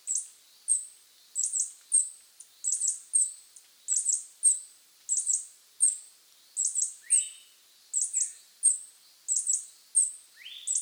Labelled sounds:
Great-billed Hermit (Phaethornis malaris)